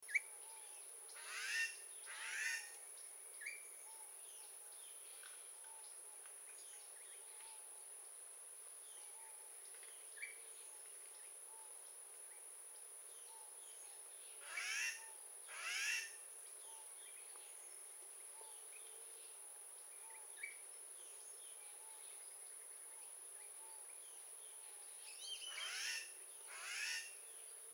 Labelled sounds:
Mexican Cacique (Cassiculus melanicterus)
- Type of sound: call
- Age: adult
- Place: Rancho Tierra Colorada, Mexico
- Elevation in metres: 800
- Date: 2021-09-21 09:30